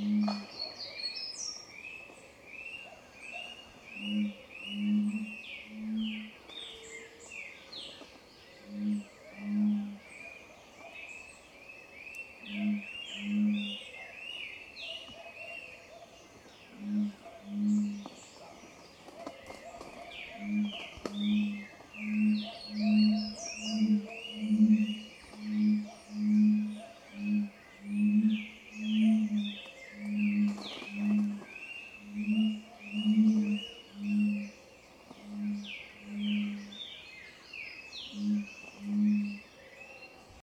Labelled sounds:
Red-ruffed Fruitcrow (Pyroderus scutatus)
- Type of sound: song